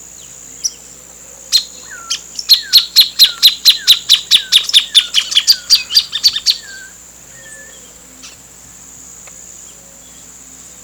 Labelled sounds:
Plain Thornbird (Phacellodomus inornatus)
- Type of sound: song
- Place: Finca La Bretaña, Vereda Guaracuara, San Luis de Palenque, Casanare, Colombia
- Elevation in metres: 190
- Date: 2012-07-06 09:00
- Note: Bosque de galeria.Reference:OHMJPLAA2226